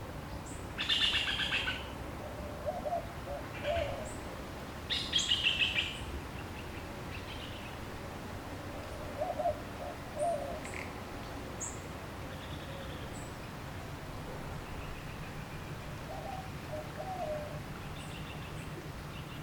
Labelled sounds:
Hispaniolan Woodpecker (Melanerpes striatus)